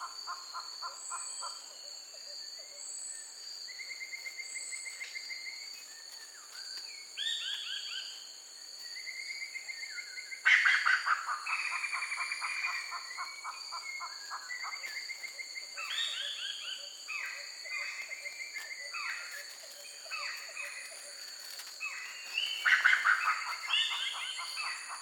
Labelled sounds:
Malayan Peacock-Pheasant (Polyplectron malacense)
- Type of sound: call